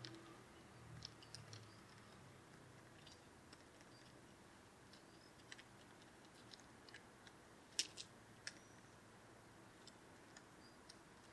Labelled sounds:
Hooded Crow (Corvus cornix)